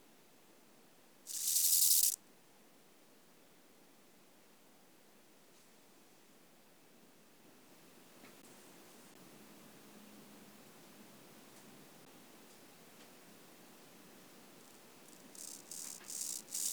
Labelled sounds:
Eisentraut's Bow-winged Grasshopper (Chorthippus eisentrauti)
- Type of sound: calling song